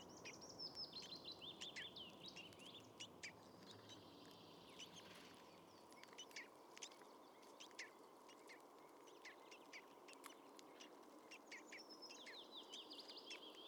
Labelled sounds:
Parrot Crossbill (Loxia pytyopsittacus)
- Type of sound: call